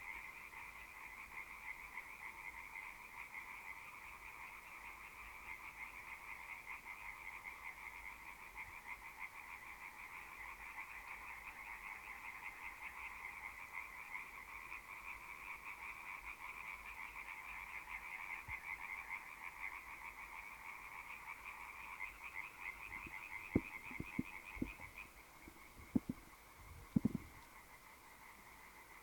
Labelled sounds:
Spotted Crake (Porzana porzana)
- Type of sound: song